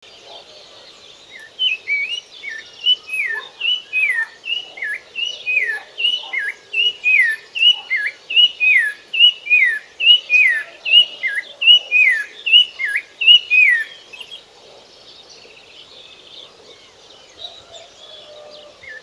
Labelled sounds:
Rufous-bellied Thrush (Turdus rufiventris)
- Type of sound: song
- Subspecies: rufiventris
- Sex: male
- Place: Pelotas, Pelotas, Rio Grande do Sul, Brazil
- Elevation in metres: 0
- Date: 2015-10-06 05:30